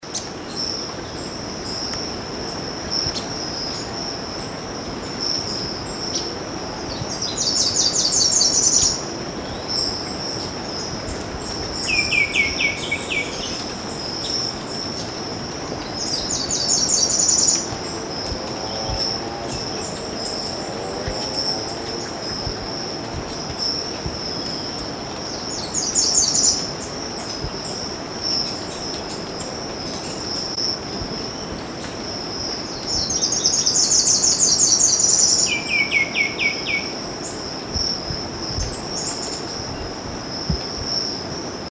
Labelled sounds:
Slate-throated Whitestart (Myioborus miniatus)
- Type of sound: song
- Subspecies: ballux
- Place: Carchi: Chilma, Ecuador
- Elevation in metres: 1950
- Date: 2002-03-07 13:40